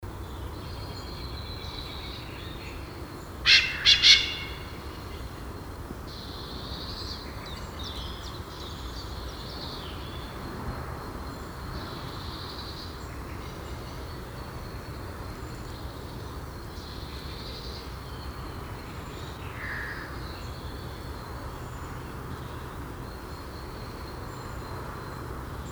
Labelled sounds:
Lady Amherst's Pheasant (Chrysolophus amherstiae)
- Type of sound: call
- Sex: male
- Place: Central Bedfordshire, England, United Kingdom
- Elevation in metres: 100
- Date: 1995-04-24 07:05
- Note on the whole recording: Lady A soundscape ... parabolic ... not filtered ... no idea of the current status of this species